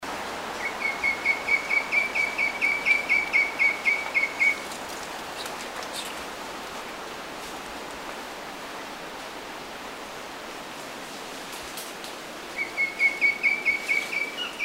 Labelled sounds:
Madagascar Wood Rail (Mentocrex kioloides)
- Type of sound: call, song
- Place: Andasibe, Perinet, Toamasina, Madagascar
- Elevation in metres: 950
- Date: 2013-11-06 10:00